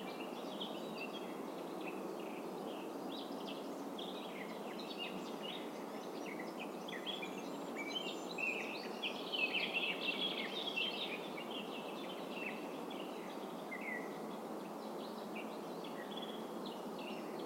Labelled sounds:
Eurasian Blackcap (Sylvia atricapilla)
- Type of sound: song